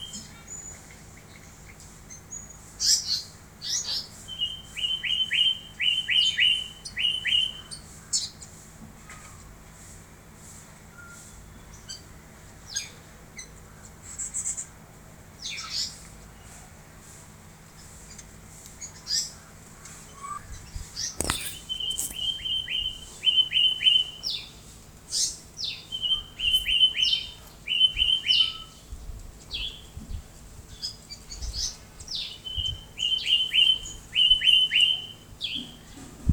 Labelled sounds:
African Paradise Flycatcher (Terpsiphone viridis)